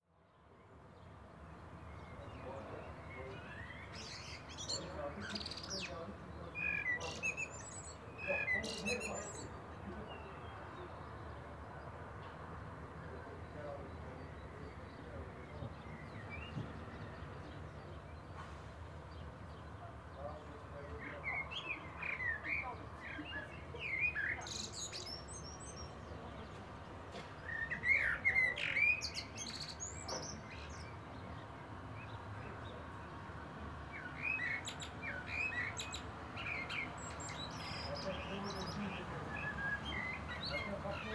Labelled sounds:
Common Blackbird (Turdus merula)
- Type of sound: song
- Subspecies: merula
- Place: Hochdorf / Enz, Baden-Württemberg, Germany
- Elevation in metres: 360
- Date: 2022-03-16 13:17